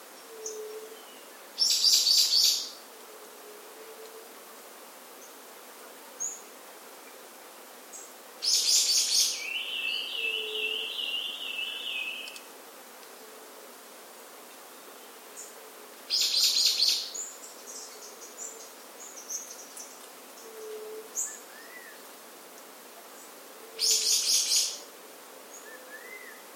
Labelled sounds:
Black-billed Scythebill (Campylorhamphus falcularius)
- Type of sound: song
- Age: adult
- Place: Parque Estadual Lago Azul, Campo Mourão, Paraná, Brazil
- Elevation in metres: 650
- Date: 2020-05-16 10:30